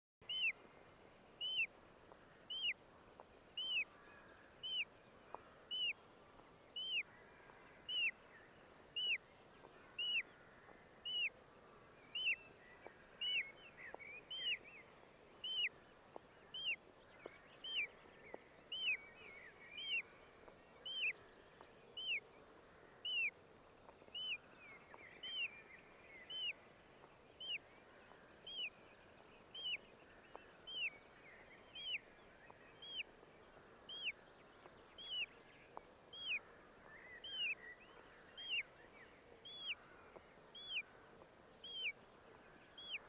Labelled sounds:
Western Osprey (Pandion haliaetus)
- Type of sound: hatchling or nestling, probable snoring
- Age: nestling
- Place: near Ferness, Highland Council, Scotland, United Kingdom
- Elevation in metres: 200
- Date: 1999-06-13 05:30
- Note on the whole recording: sound from sleeping nestlings believed to be snoring. approx 2w old; mic in nest under licence